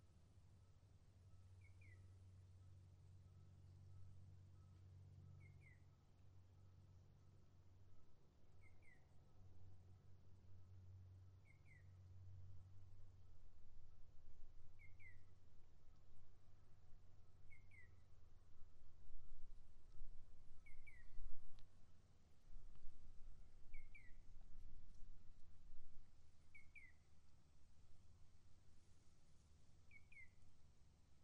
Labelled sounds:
Bolivian Antpitta (Grallaria cochabambae)
- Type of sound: call